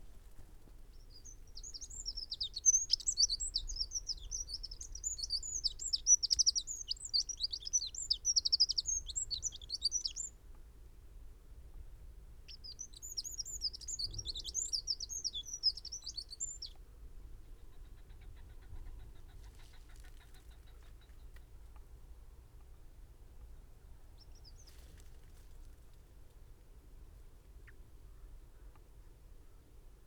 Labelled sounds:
Eurasian Wren (Troglodytes troglodytes)
- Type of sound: song, subsong
- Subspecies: troglodytes
- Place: Ryedale District (near Helperthorpe), North Yorkshire, England, United Kingdom
- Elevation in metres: 80
- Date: 2020-09-07 07:06